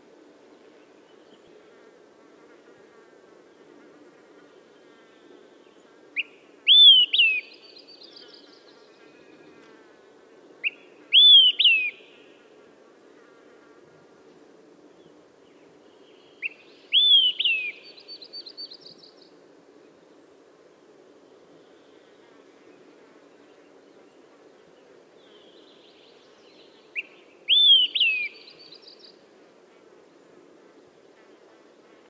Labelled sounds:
Olive-sided Flycatcher (Contopus cooperi)
- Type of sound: song